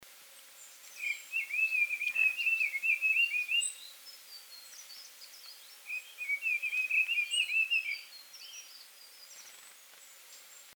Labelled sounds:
Blue-fronted Blue Flycatcher (Cyornis hoevelli)
- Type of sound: song
- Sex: male
- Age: adult
- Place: Wolo, Kolaka Regency, South East Sulawesi, Indonesia
- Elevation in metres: 2270
- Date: 2018-09-20 14:49